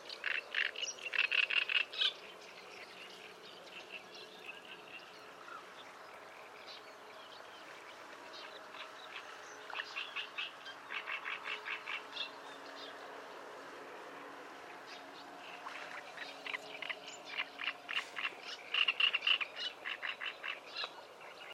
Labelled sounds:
Great Reed Warbler (Acrocephalus arundinaceus)
- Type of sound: song